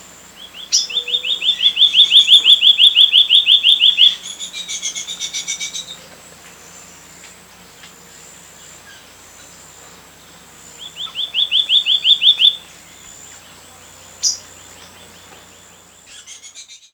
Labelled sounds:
Scrub Greenlet (Hylophilus flavipes)
- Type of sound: song